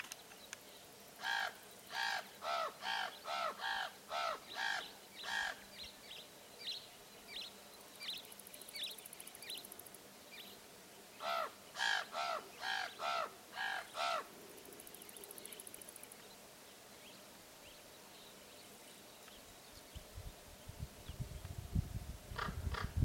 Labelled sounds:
White-necked Raven (Corvus albicollis)
- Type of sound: call
- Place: Aberdeen Plain, Western District, Eastern Cape, South Africa
- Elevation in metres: 480
- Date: 2014-10-12 10:30
- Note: Two ravens were calling from a tall Eucalyptus tree in the Karoo